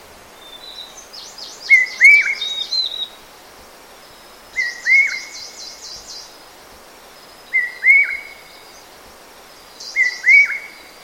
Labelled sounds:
Large Hawk-Cuckoo (Hierococcyx sparverioides)
- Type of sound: song
- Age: adult
- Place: Tang Jia He Nature Reserve, Sichuan, China
- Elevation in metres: 2500
- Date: 2016-05-20 11:00